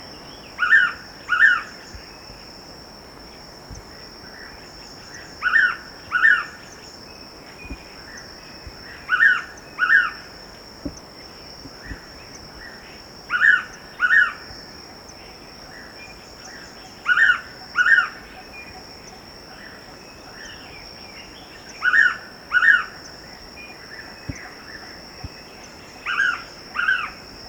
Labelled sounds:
Blue-winged Pitta (Pitta moluccensis)
- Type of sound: song
- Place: Cát Tiên National Park, Vietnam
- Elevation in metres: 130
- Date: 2000-04-17